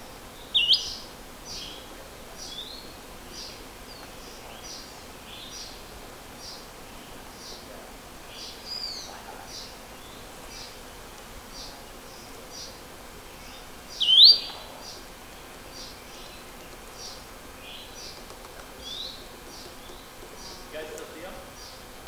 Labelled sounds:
Akiapolaau (Hemignathus wilsoni)